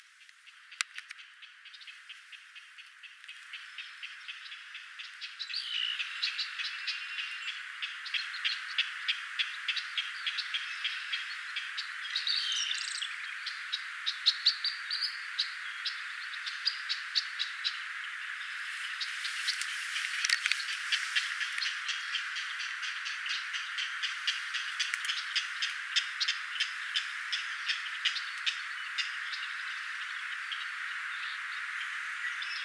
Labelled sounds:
Clapper Rail (Rallus crepitans)
- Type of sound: call
- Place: New Jersey (near Matawan), Middlesex County, New Jersey, United States
- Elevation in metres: 10
- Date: 2019-04-26 09:00